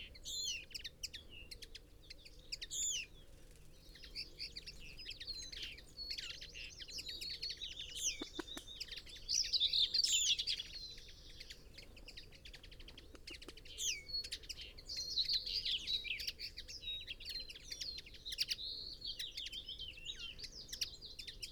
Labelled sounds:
Common Linnet (Linaria cannabina)
- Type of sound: song